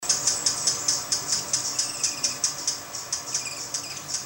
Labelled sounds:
Rufous-tailed Hummingbird (Amazilia tzacatl)
- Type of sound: call
- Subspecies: jucunda
- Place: Tandayapa Bird Lodge, Tandayapa Valley, Pichincha, Ecuador
- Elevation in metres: 1500
- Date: 2007-01-15